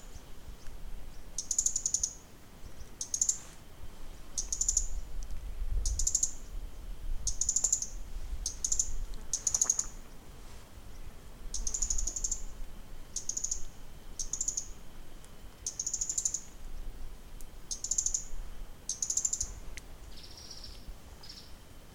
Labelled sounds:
Fire-breasted Flowerpecker (Dicaeum ignipectus)
- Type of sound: song